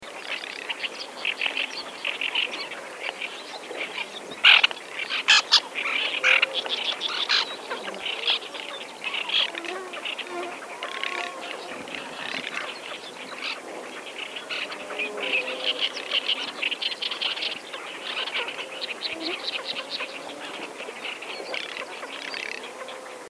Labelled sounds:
Garganey (Spatula querquedula)
- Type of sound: call
- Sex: male
- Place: Elsen Tasarkhai wetland, Tariat, Arkhangai, Mongolia
- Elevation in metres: 2100
- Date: 2017-06-02 18:26
- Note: Small group of males on the water